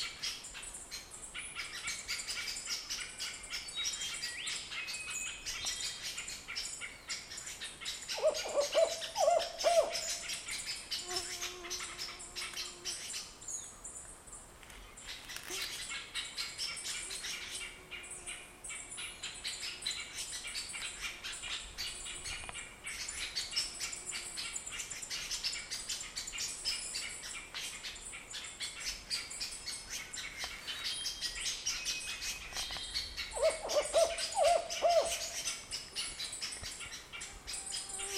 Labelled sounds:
Fulvous Owl (Strix fulvescens)
- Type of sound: song
- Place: Opatoro, Departamento de La Paz, Honduras
- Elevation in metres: 2100
- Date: 2019-06-30 08:30